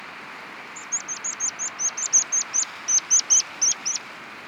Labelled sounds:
European Rock Pipit (Anthus petrosus)
- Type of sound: alarm call, call, flight call
- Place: Île-de-Sein, Finistère, Bretagne, France
- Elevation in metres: 0
- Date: 2019-10-09 09:00